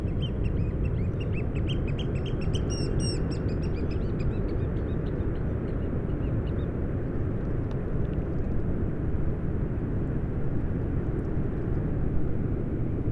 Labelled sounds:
Eurasian Oystercatcher (Haematopus ostralegus)
- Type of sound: call
- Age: adult
- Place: Budle Bay, Northumberland, England, United Kingdom
- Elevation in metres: 0
- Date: 2019-11-03 16:12
- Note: Oystercatcher call ... not filtered ... parabolic ... background noise ... high wind replaced by stormy sea